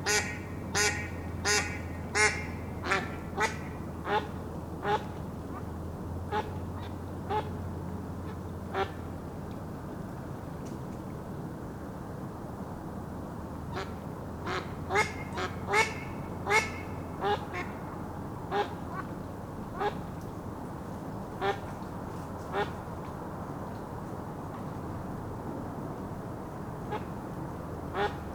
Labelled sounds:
Mallard (Anas platyrhynchos)
- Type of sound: call